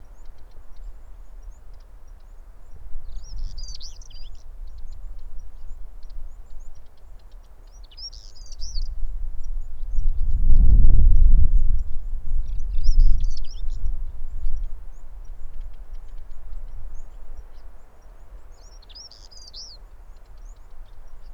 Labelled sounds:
Madagascar Stonechat (Saxicola sibilla)
- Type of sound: song
- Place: Antsirabe, Sambava, Antsiranana Province, Madagascar
- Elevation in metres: 2100
- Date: 2020-10-21 09:45
- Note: Heath / grassland above timberline on Marojejy